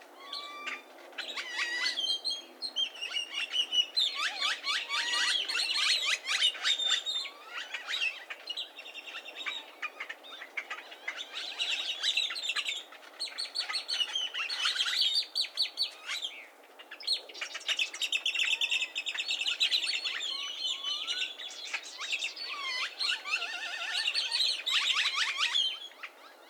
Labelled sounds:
Great-tailed Grackle (Quiscalus mexicanus)